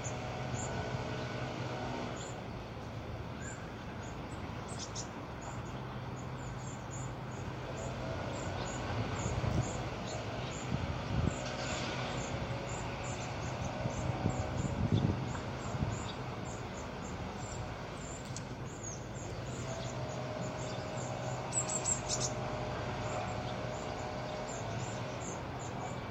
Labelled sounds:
Eurasian Treecreeper (Certhia familiaris)
- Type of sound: call